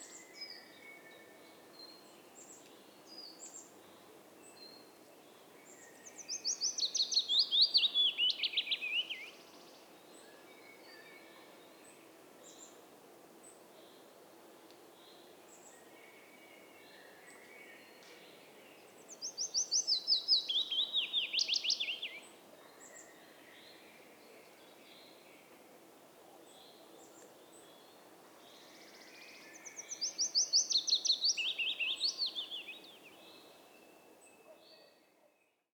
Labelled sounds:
Willow Warbler (Phylloscopus trochilus)
- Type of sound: song